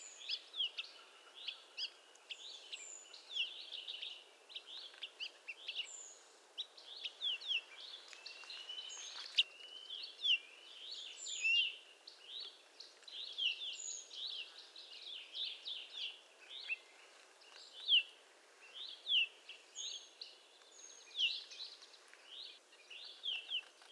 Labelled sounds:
Olive Warbler (Peucedramus taeniatus)
- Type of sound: call